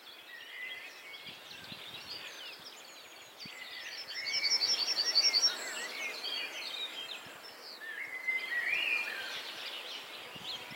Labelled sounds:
Eurasian Skylark (Alauda arvensis)
- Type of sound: song